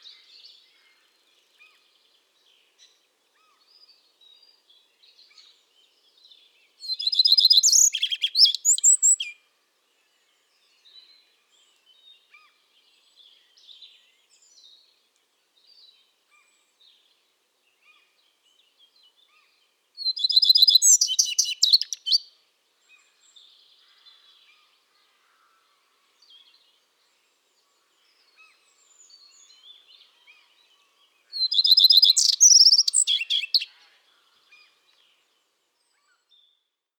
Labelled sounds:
Common Redstart (Phoenicurus phoenicurus)
- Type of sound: song